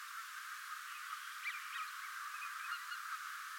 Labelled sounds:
American Wigeon (Mareca americana)
- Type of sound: call
- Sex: male
- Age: adult
- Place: Zwolle, Zwolle, Overijssel, Netherlands
- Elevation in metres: 0
- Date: 2020-01-20 09:30
- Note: Made a few calls while swimming